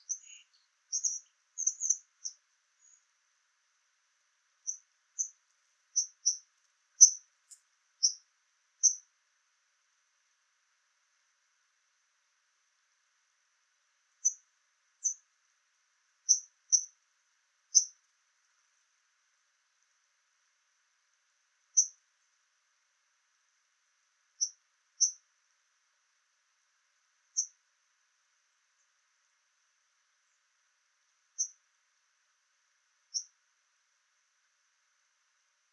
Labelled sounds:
White-throated Dipper (Cinclus cinclus)